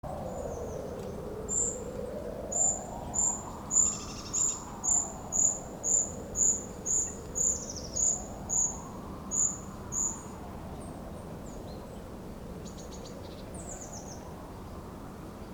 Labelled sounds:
Eurasian Treecreeper (Certhia familiaris)
- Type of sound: call
- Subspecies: familiaris
- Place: Cheboksary, gorod Cheboksary, Chuvash Republic, Russian Federation
- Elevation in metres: 160
- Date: 2019-09-01 16:30